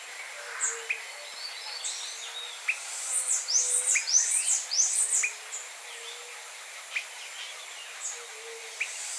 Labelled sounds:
Swainson's Thrush (Catharus ustulatus)
- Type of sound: call
- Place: Mana Dulce, Cundinamarca, Colombia
- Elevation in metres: 380
- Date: 2020-03-28 14:00